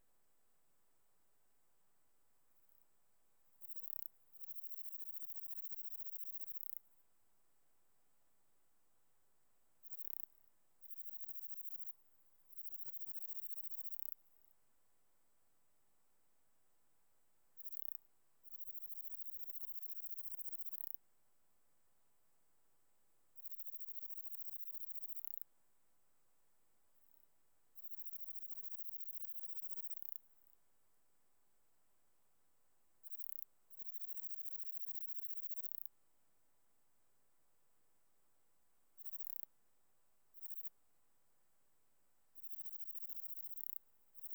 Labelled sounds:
Platycleis affinis
- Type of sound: calling song
- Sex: male
- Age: adult
- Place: (Castilla y León: Avila) 1 km SE of Navalsauz along brook 15 july 2019 loc 1, Spain
- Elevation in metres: 1265
- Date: 2019-07-15 12:18